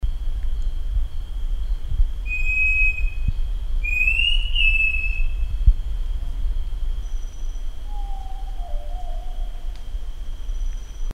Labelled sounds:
Brown-winged Schiffornis (Schiffornis turdina)
- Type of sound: song
- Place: Marliéria, Marliéria, Minas Gerais, Brazil
- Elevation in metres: 550
- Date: 2015-07-31 13:00